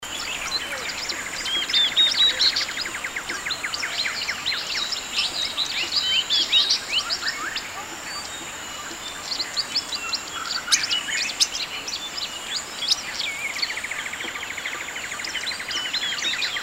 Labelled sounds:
Red-faced Cisticola (Cisticola erythrops)
- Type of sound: call, song
- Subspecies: erythrops
- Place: Cameroon Mankon Sacred Forest, Mankon, Cameroon
- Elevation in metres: 1300
- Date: 2012-04-03